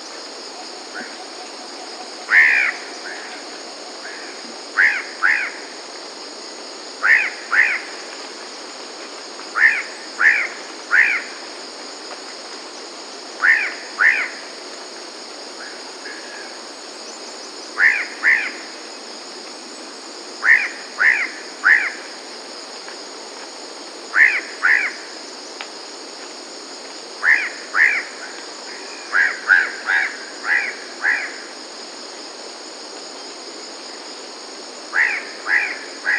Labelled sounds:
Small Crow (Corvus samarensis)
- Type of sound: call